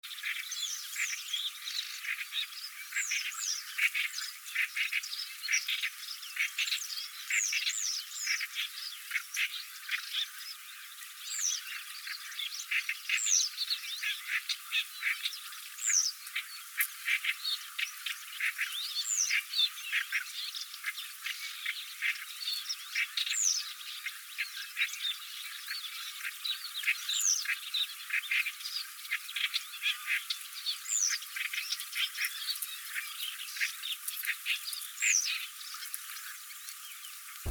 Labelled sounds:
Clamorous Reed Warbler (Acrocephalus stentoreus)
- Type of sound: call, song
- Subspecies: brunnescens
- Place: Karaulbazar District, Bukhara Province, Uzbekistan
- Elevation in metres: 220
- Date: 2014-05-08 06:30